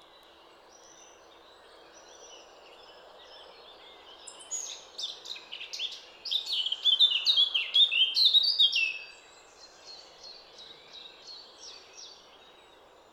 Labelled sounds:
Eurasian Blackcap (Sylvia atricapilla)
- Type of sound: song